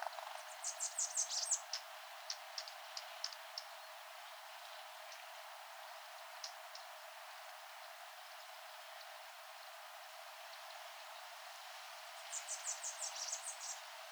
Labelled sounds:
Bananaquit (Coereba flaveola)
- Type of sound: song